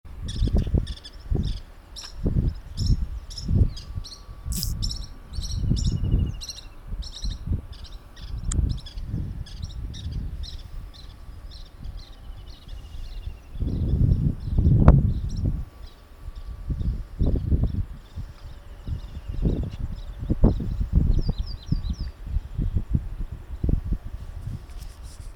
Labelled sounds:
Pied Kingfisher (Ceryle rudis)
- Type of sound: alarm call, flight call
- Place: BTPS Tapti River, India
- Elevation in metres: 190
- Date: 2017-11-08